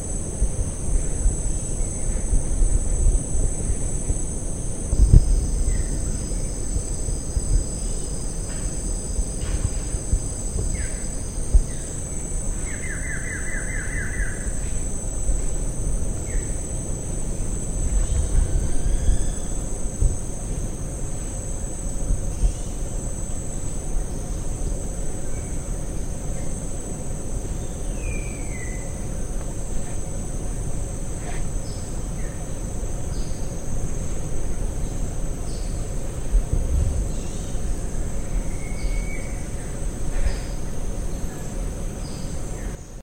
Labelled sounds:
Scarlet-rumped Cacique (Cacicus microrhynchus)
- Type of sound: song